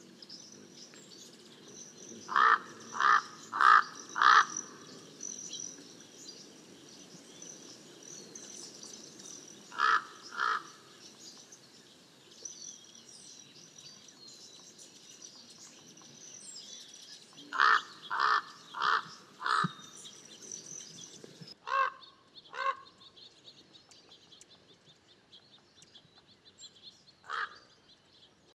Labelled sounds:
Northern Raven (Corvus corax)
- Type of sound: call